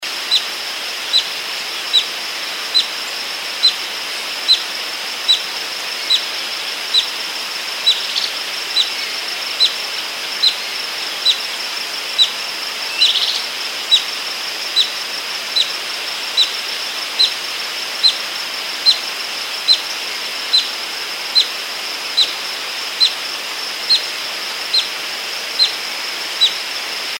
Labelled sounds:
Violet-fronted Brilliant (Heliodoxa leadbeateri)
- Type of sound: song
- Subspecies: sagitta
- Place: Old Loja-Zamora road, Zamora-Chinchipe, Ecuador
- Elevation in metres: 1440
- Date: 2003-01-28 10:00